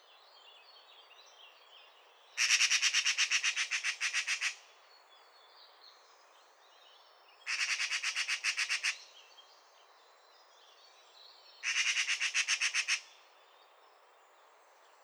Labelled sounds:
Eurasian Magpie (Pica pica)
- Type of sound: call
- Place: Arrondissement de Bayonne (near Anglet), Pyrénées-Atlantiques, Nouvelle-Aquitaine, le Maharin, France
- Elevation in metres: 10
- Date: 2022-05-25 07:46